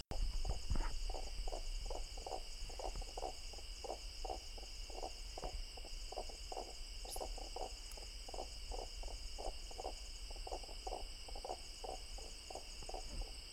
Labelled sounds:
Rote Boobook (Ninox rotiensis)
- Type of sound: song
- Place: Bolatena, Roti, Indonesia
- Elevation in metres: 20
- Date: 2009-08-10 20:00